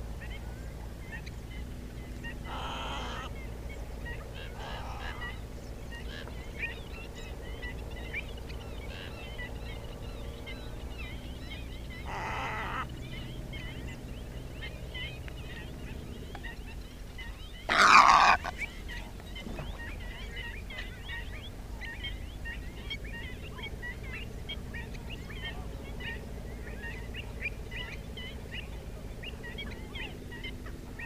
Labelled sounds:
Little Egret (Egretta garzetta)
- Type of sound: call